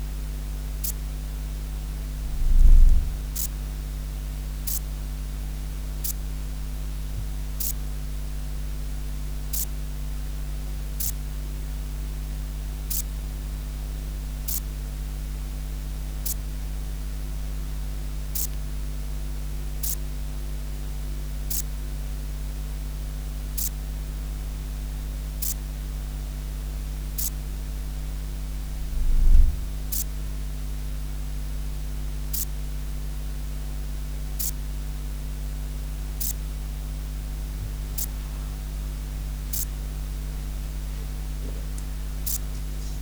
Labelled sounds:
Maquis Bush-cricket (Rhacocleis silvestrii)
- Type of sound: calling song